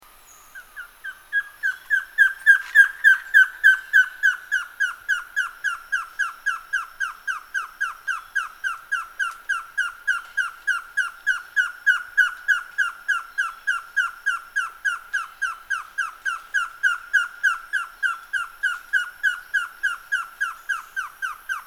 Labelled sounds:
Buff-throated Woodcreeper (Xiphorhynchus guttatus)
- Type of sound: call
- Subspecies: guttatoides
- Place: Mirador de Lumbaqui, Sucumbios, Ecuador
- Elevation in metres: 870
- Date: 2011-07-26 10:40